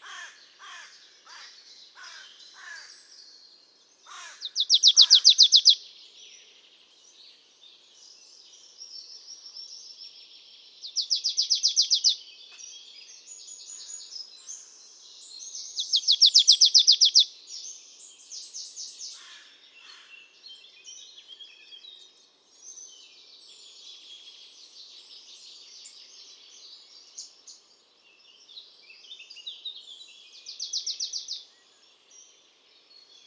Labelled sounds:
Marsh Tit (Poecile palustris)
- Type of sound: song